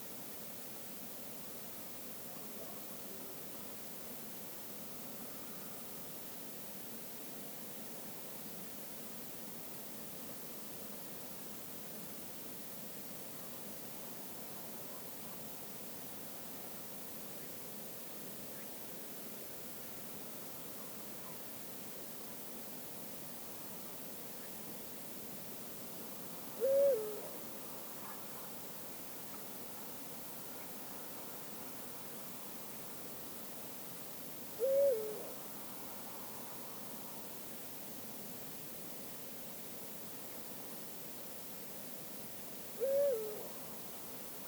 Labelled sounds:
Eurasian Eagle-Owl (Bubo bubo)
- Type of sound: song